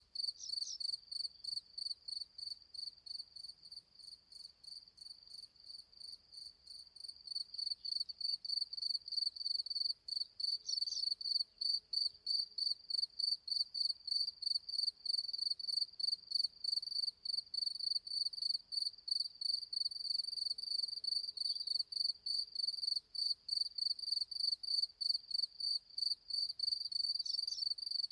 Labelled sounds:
Western Yellow Wagtail (Motacilla flava)
- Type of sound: song
- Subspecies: cinereocapilla
- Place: Celico, Provincia di Cosenza, Calabria, Italy
- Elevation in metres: 1200
- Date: 2021-05-21 17:55